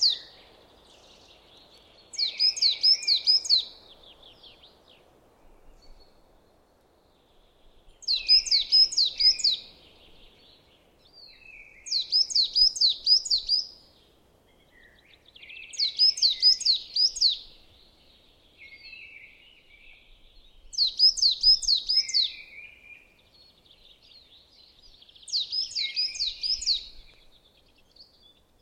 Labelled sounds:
Coal Tit (Periparus ater)
- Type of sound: song